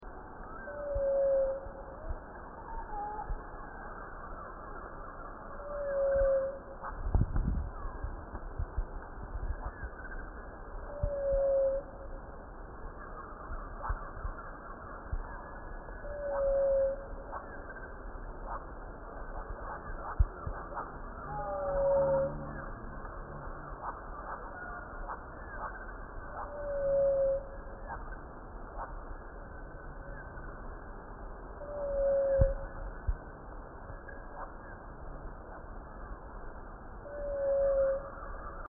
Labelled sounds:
Violaceous Quail-Dove (Geotrygon violacea)
- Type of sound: song
- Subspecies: violacea
- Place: RESEX Tapajos-Arapiuns, Santarem, Para, Brazil
- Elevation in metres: 190
- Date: 2012-03-09 10:00